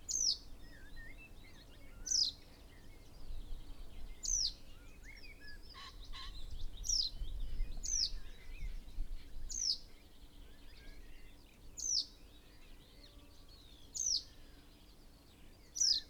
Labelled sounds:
Western Yellow Wagtail (Motacilla flava)